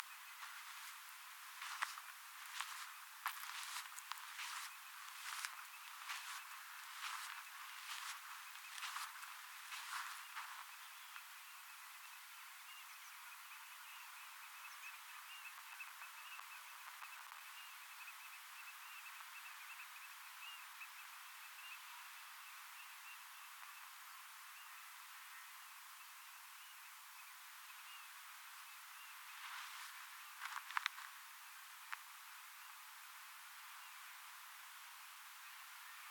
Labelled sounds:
Piping Plover (Charadrius melodus)
- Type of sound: call
- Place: Sandy Hook, Monmouth Co., NJ, United States
- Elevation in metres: 0
- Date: 2022-03-25 08:30